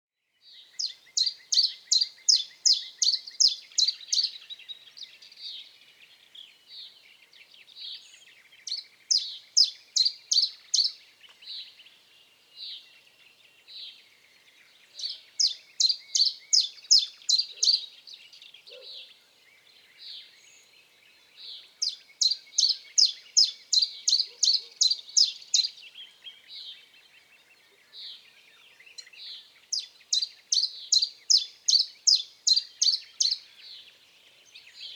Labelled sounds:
Common Chiffchaff (Phylloscopus collybita)
- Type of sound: song
- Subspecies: menzbieri
- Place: Darkesh, Maneh Va Samalqan, North Khorasan Province, Iran
- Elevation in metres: 1400
- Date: 2022-04-30 06:50